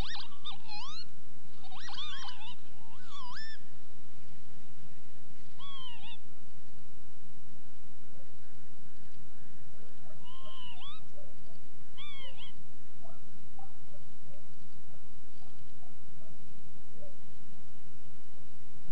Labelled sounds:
Northern Lapwing (Vanellus vanellus)
- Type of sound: wingbeats